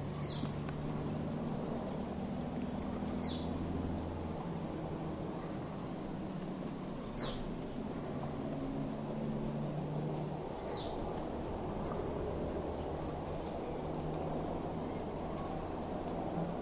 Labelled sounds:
Blue-capped Ifrit (Ifrita kowaldi)
- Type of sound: call
- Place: Kumul Lodge, Enga province, Papua New Guinea
- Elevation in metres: 2800
- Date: 2014-04-18 08:00
- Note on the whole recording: Calling from the lodge carpark